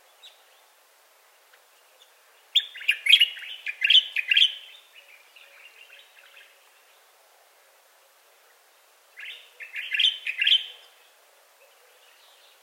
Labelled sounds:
Common Bulbul (Pycnonotus barbatus)
- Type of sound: song